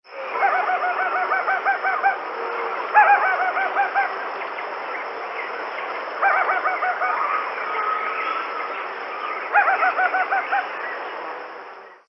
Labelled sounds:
Chestnut-bellied Guan (Penelope ochrogaster)
- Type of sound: song
- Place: Transpantaneira, Pantana, MT, Brazil
- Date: 1995-09-28